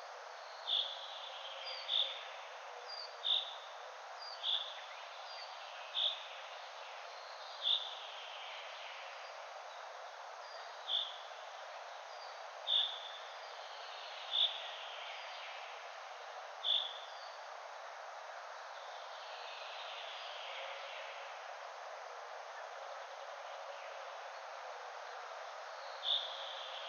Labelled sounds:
Common Chaffinch (Fringilla coelebs)